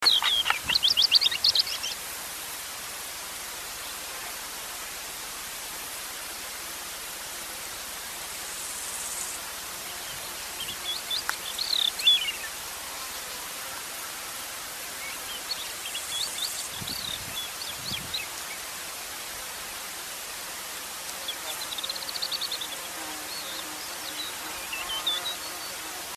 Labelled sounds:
Thekla's Lark (Galerida theklae)
- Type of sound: song
- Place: Peredo da Bemposta (near Bemposta), Mogadouro, Bragança District, Portugal
- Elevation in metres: 700
- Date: 2018-10-06 09:11